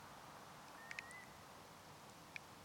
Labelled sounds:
Eurasian Curlew (Numenius arquata)
- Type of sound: nocturnal flight call
- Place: Raizeux, Yvelines, Île-de-France, France
- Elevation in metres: 130
- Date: 2022-04-15 04:30